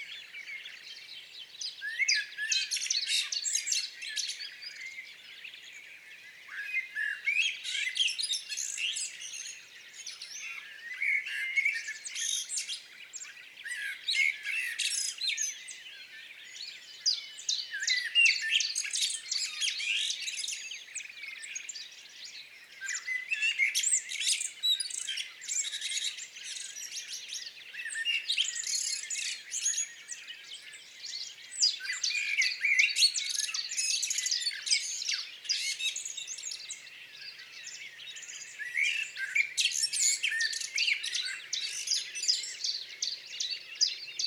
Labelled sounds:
Common Blackbird (Turdus merula)
- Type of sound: song